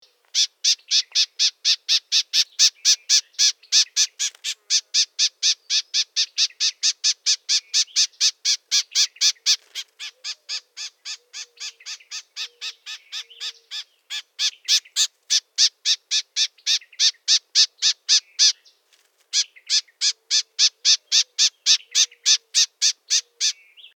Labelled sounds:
White-eyed Vireo (Vireo griseus)
- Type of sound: call
- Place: near Rocksprings, Edwards Co., Texas, United States
- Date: 2009-05-29 18:30
- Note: scolding call from a very agitated bird; I suspect I was near a nest or young